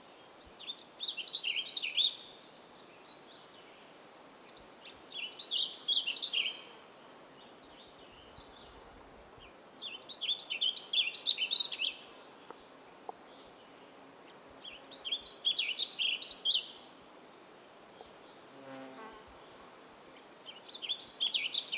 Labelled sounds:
Warbling Vireo (Vireo gilvus)
- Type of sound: song